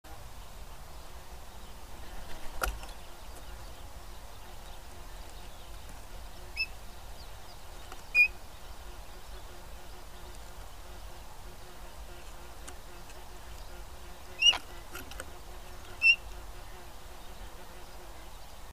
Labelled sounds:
Black-winged Kite (Elanus caeruleus)
- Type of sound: call, flight call
- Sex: female, male
- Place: espartinas, sevilla, andalucía, Spain
- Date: 2017-01-13
- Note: Grabación realizada en una finca de olivar avandonada con una gran población de roedores. Esta zona se encuentra muy cerca del pueblo y la gente va allí a pasear y sacar sus mascotas. los audios se han extraído colocando grabadoras en sus atalayas de cortejo donde la pareja copula y el macho ofrece presas a la hembra